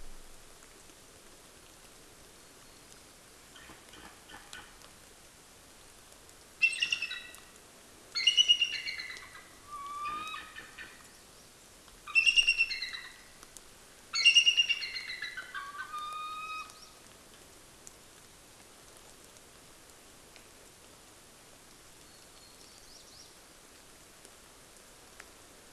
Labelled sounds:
Bald Eagle (Haliaeetus leucocephalus)
- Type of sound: call